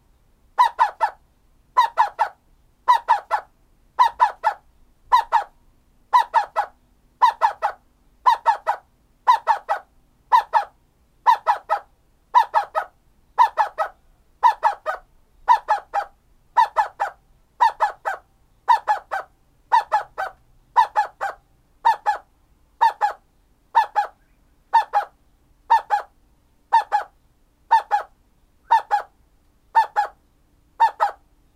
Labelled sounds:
Oriental Cuckoo (Cuculus optatus)
- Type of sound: song